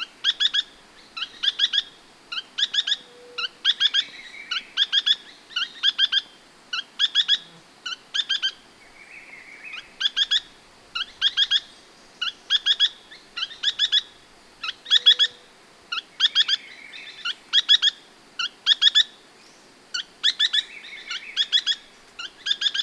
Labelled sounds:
Spix's Spinetail (Synallaxis spixi)
- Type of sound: canto